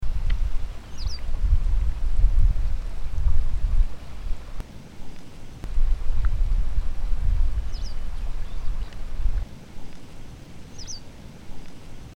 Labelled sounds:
White Wagtail (Motacilla alba)
- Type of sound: call
- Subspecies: leucopsis
- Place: nr Foping town, Shaanxi, China
- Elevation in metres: 1000
- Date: 2012-05-24 16:00
- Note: Sometimes referred to as Amur Wagtail. Altitude is a guess